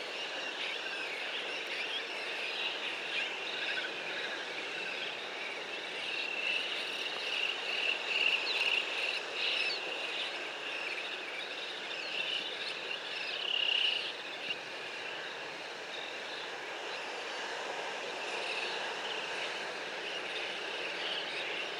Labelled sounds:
Cassin's Auklet (Ptychoramphus aleuticus)
- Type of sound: song